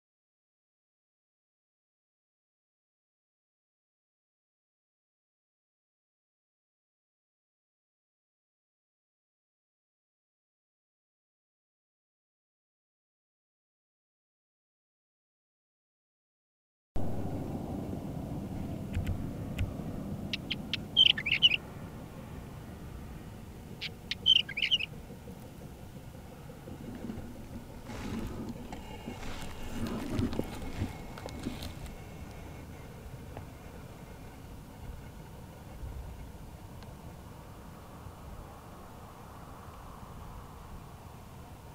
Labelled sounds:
Mourning Wheatear (Oenanthe lugens)
- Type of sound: song